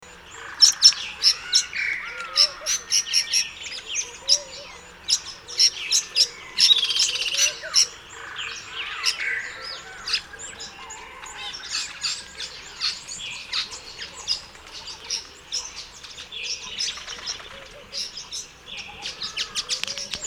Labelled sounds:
Spectacled Weaver (Ploceus ocularis)
- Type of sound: call
- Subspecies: crocatus
- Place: Simbo Resort, Lake Langano, Ethiopia
- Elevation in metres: 1600
- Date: 2014-12-28 07:00